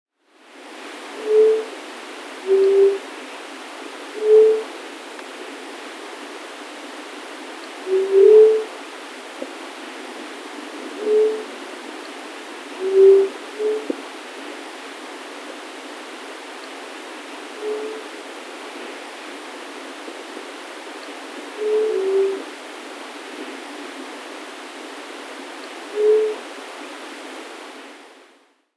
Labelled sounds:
Little Buttonquail (Turnix velox)
- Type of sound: song
- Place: Nombinnie Nature Reserve, New South Wales, Australia
- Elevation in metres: 160
- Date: 2016-09-08 05:00
- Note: Captured on remote recorder calling just before dawn. Seems to be two birds calling